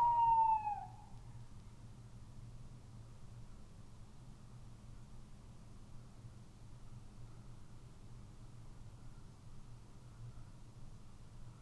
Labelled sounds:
Tawny Owl (Strix aluco)
- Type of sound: call